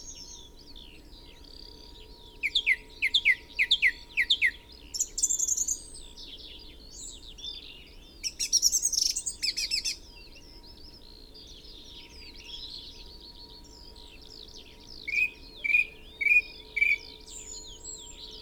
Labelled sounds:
Song Thrush (Turdus philomelos)
- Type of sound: song